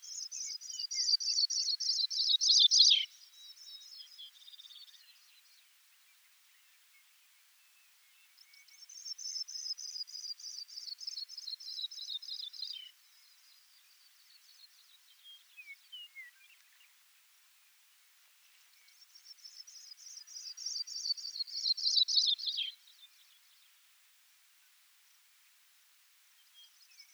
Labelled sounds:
Sprague's Pipit (Anthus spragueii)
- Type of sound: flight song